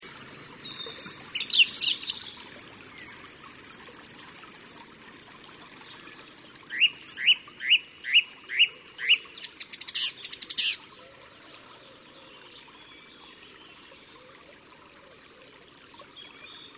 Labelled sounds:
Song Thrush (Turdus philomelos)
- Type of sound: song
- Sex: male
- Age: adult
- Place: Abrera, El Baix Llobregat, Catalunya, Spain
- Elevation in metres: 100
- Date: 2022-05-14 09:30